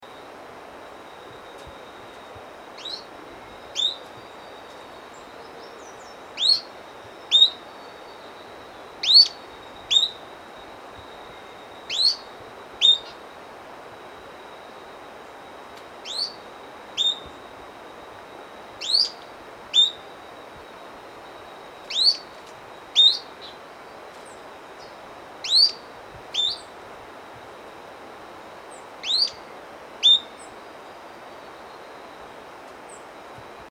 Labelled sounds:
Grey-bellied Spinetail (Synallaxis cinerascens)
- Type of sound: song
- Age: adult
- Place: Santo Antônio do Pinhal, São Paulo, Brazil
- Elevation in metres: 1100
- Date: 2020-05-14 07:00